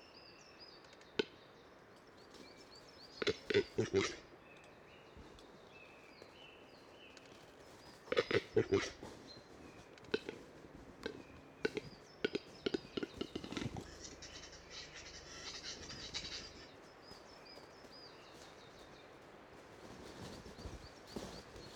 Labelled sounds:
Western Capercaillie (Tetrao urogallus)